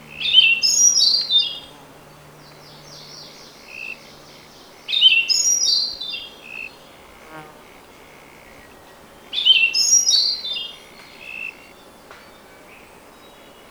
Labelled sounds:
Black-headed Nightingale-Thrush (Catharus mexicanus)
- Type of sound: song